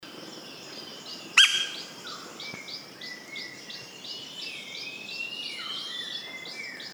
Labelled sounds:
Laced Woodpecker (Picus vittatus)
- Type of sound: call
- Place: Cát Tiên National Park, Tân Phú, Dong Nai, Vietnam
- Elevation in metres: 140
- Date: 2014-03-15 06:02